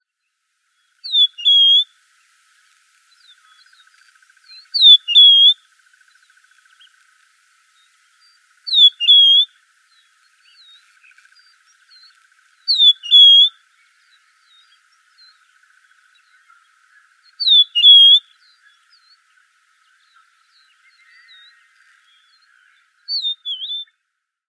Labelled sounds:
Rufous-naped Lark (Mirafra africana)
- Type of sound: song
- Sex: male
- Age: adult
- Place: City of Matlosana (near Klerksdorp), Southern DC, North West, South Africa
- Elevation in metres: 1300
- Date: 2020-09-19 08:00
- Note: Calling from fence along road. Wind noise reduced